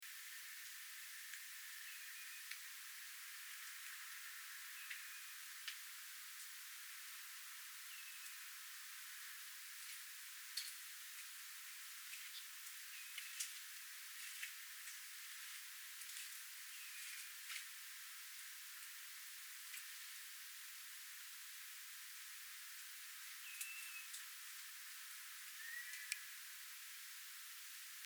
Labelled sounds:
Common Redshank (Tringa totanus)
- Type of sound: flight call, nocturnal flight call
- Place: Otegem, Belgium
- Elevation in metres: 30
- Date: 2023-04-21 21:49